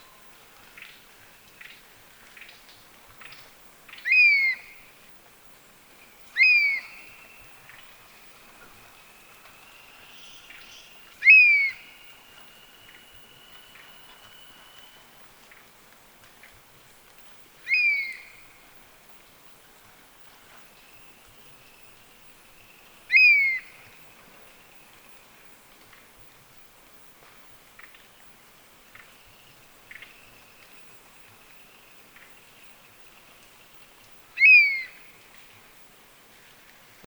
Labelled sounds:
Barred Hawk (Morphnarchus princeps)
- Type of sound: call